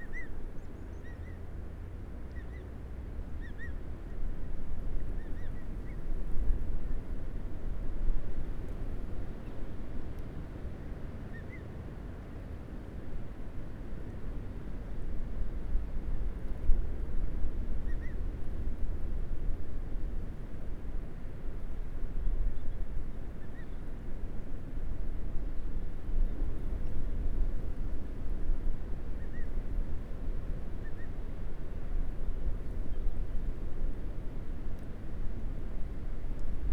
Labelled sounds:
Common Redshank (Tringa totanus)
- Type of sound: call